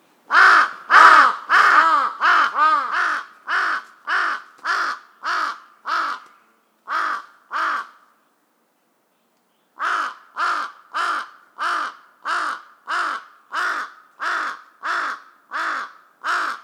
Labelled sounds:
Large-billed Crow (Corvus macrorhynchos)
- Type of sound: call
- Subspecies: japonensis
- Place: Lake Furen (site 3) Hokkaido, Japan
- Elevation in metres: 20
- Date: 2013-06-23 18:38
- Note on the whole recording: The first three notes on this track may belong to Northern Raven since this was also present at the site. However, this recording was made without being able to see which birds were vocalizing. The long series of similar calls on this track, however, sound like Large-billed Crow rather than Northern Raven